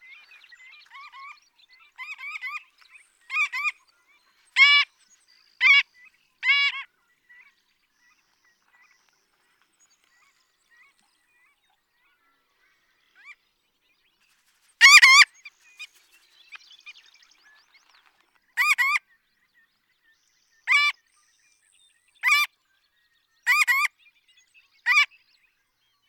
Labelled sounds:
Marbled Godwit (Limosa fedoa)
- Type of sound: call